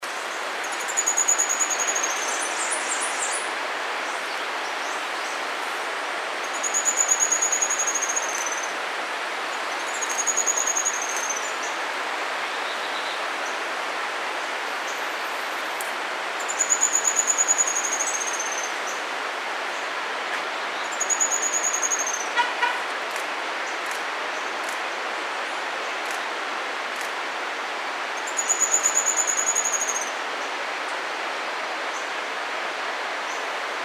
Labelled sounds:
Ocellated Piculet (Picumnus dorbignyanus)
- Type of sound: song
- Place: Nor Yungas, Departamento Autónomo de La Paz, Bolivia
- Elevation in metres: 1200
- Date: 2014-09-19 08:00
- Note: Response to playback from a female-plumaged bird (same as in XC263280) that was perched about 8-10m up in Acacia-like tree overhanging slope downslope from road, responding to playback from Laguna Volcan, Bermejo, Santa Cruz. Bird had dark scalloped margins to breast feathers with white centers, fulvous flanks with dark narrow edges on belly feathers. Back was relatively unmarked olive-brown, perhaps with a little pale spotting. Identity not clear, as this is not far from the type locality of P. albosquamatus, so I'm not sure which form this represents... perhaps they interbreed here? Tour clients may have gotten photos of this bird, but I have none on hand at this time